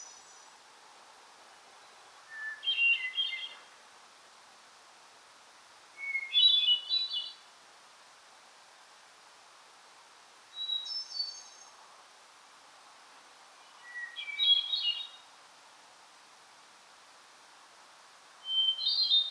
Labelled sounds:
Hermit Thrush (Catharus guttatus)
- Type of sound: song